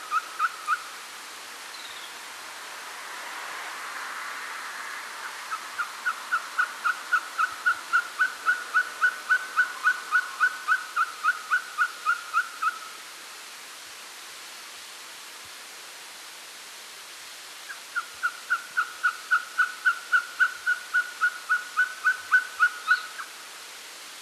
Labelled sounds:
Austral Pygmy Owl (Glaucidium nana)